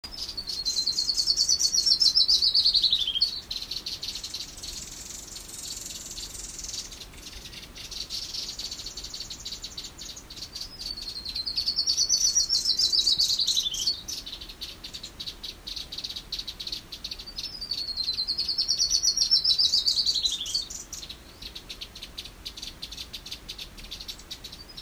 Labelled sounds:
Pale-legged Warbler (Myiothlypis signata)
- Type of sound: call, song
- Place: Wayqecha Research Station, Manu Road, Peru
- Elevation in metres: 2900
- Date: 2018-08-24 07:30